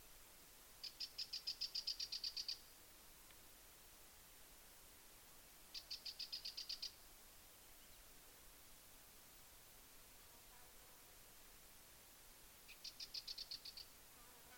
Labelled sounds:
Sardinian Warbler (Curruca melanocephala)
- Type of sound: call
- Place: Ribera d'Ebre (near Flix), Tarragona, Catalonia, Spain
- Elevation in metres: 60
- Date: 2023-04-17 09:00